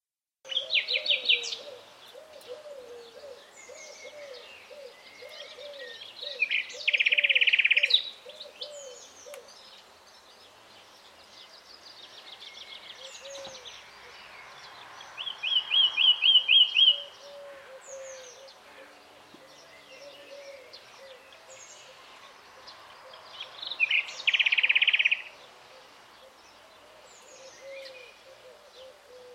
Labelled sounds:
Common Nightingale (Luscinia megarhynchos)
- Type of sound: song
- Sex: male
- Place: Monte, Haute-Corse, Corse, France
- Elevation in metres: 50
- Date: 2020-05-10 10:10
- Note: Take in my garden